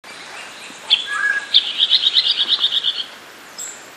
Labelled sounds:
White-spotted Woodpecker (Veniliornis spilogaster)
- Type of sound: song
- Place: Trilha dos Tucanos, Tapirai, São Paulo, Brazil
- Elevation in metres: 750
- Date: 2018-09-10 6:43